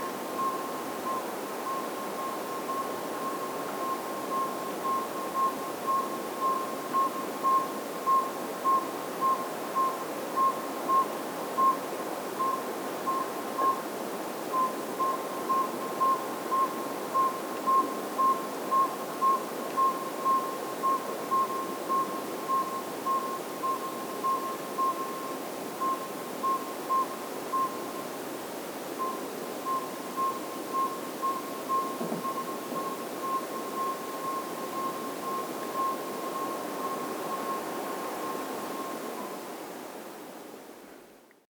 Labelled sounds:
Northern Saw-whet Owl (Aegolius acadicus)
- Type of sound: song